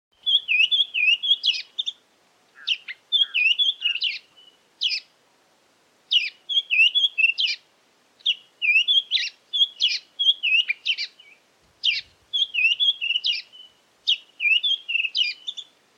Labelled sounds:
White-browed Scrub Robin (Cercotrichas leucophrys)
- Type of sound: song
- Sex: male
- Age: adult
- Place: Near Malelane Gate, Kruger National Park, Ehlanzeni District Municipality, Mpumalanga, South Africa
- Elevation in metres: 320
- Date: 1991-08-26 07:30
- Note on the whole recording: A male singing repetitive phrases, including mimicry of contact calls of Southern Grey-headed Sparrow and those of a tchagra, probably Brown-crowned Tchagra; perched low down in small tree in grassy savanna. The mimicked calls are incorporated at the beginning and end of most of the individual Scrub Robin song phrases, with the sparrow calls included throughout the recording, while the single, sharp tchagra calls occur mainly towards the end of the recording. Original analogue recording digitized. Minimal high pass filtering applied; normalized to -6dB